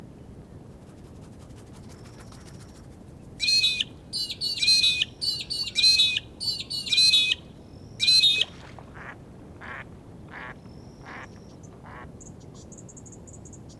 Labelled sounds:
Magpie-lark (Grallina cyanoleuca)
- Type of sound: call
- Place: Coorong National Park, Narrung, Coorong District Council, South Australia, Australia
- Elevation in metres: 0
- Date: 2022-02-20 06:00
- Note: Recorded from amongst reeds close to the waterline. (Technical note: To attenuate the low frequency sound of the open ocean on the far side of the dunes enclosing the Coorong saltwater lagoon, and slightly to boost the bird calls: High pass filter -6dB/octave under 330 Hz and +4 dB gain on original recording.)